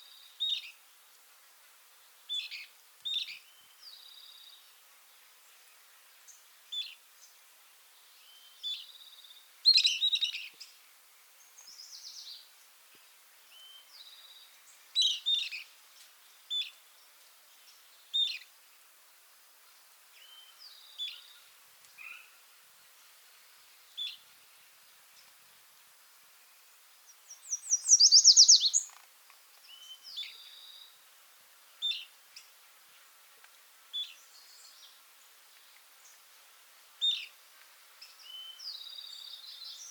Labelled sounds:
Northern Beardless Tyrannulet (Camptostoma imberbe)
- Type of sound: call